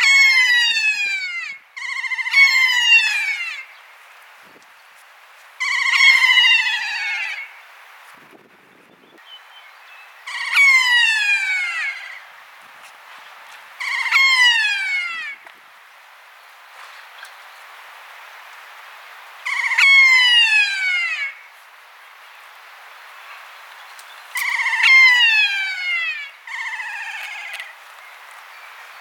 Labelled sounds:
Kea (Nestor notabilis)
- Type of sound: call